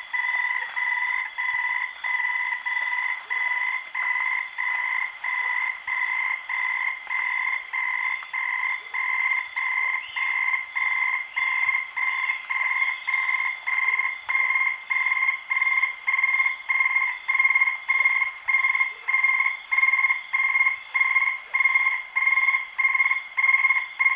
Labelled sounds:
Tatama Tapaculo (Scytalopus alvarezlopezi)
- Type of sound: song